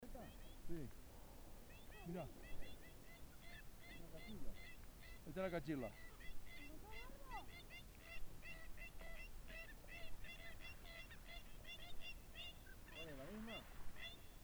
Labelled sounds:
Andean Avocet (Recurvirostra andina)
- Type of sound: alarm call
- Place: A 4 km al SW de Abra Pampa, Jujuy, Argentina
- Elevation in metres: 3500
- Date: 2012-02-13 10:00